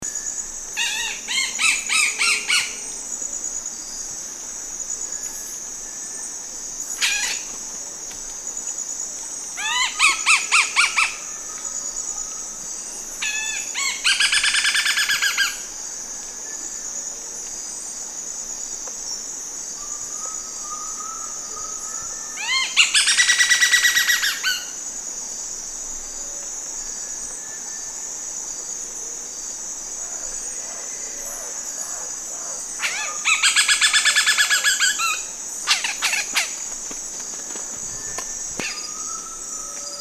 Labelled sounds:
Amazonian Barred Woodcreeper (Dendrocolaptes certhia)
- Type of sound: chamado/canto
- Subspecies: retentus
- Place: Reserva do Seu Luis, Couto Magalhaes-TO, Tocantins, Brazil
- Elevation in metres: 170
- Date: 2016-03-07 18:25
- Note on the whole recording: habitat:Transição (amaz./cerr.) - Mata Ciliar; recorder:Sony PCM-M10; microphone:Sennheiser ME-066; volume setting:6.; weather:Nublado